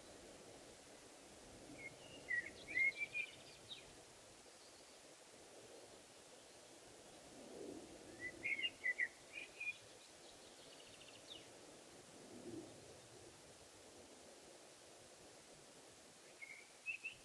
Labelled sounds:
Semicollared Flycatcher (Ficedula semitorquata)